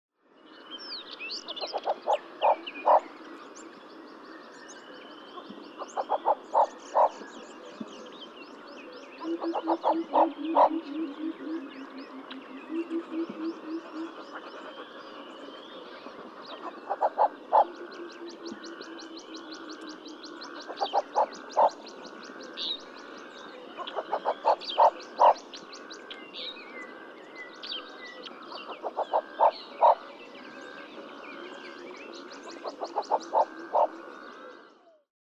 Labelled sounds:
Ross's Turaco (Tauraco rossae)
- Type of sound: song
- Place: Kawambwa area, Luapula province, Zambia
- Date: 2016-09-17 07:00